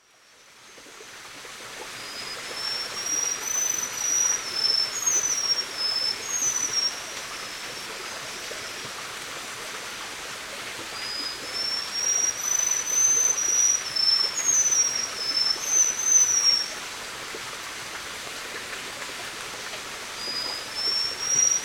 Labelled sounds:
Rufous-browed Flycatcher (Anthipes solitaris)
- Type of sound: song
- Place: Fraser's Hill, Pahang, Malaysia
- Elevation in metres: 1200
- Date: 2014-03-08 09:00
- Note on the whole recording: Recorded by a stream